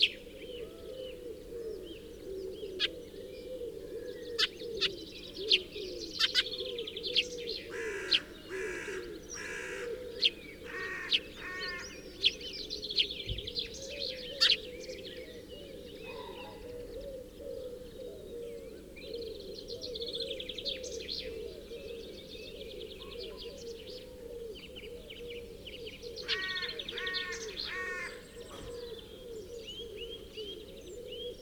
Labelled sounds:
Eurasian Tree Sparrow (Passer montanus)
- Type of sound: call